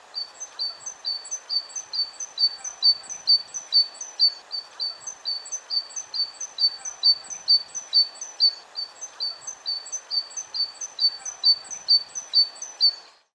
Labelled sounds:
Great Tit (Parus major)
- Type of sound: song
- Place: Pinhal da Gelfa (near Vila Praia de Âncora), Caminha, Viana do Castelo, Portugal
- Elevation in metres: 10
- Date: 2022-04-03 11:16